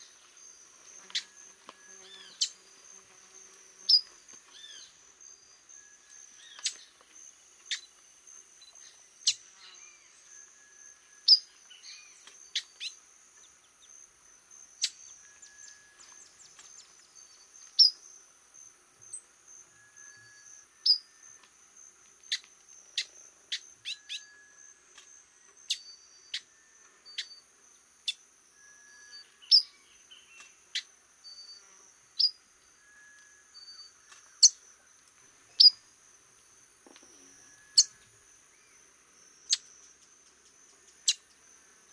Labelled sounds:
White-naped Seedeater (Sporophila fringilloides)